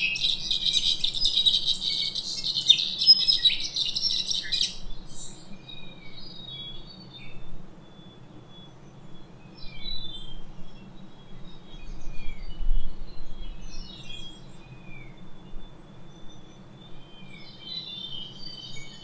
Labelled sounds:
Brown-backed Solitaire (Myadestes occidentalis)
- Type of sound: song